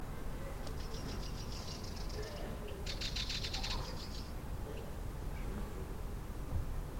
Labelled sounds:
Sardinian Warbler (Curruca melanocephala)
- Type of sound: call
- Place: Les Baux-de-Provence, Provence, France
- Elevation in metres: 200
- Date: 2014-01-02 09:00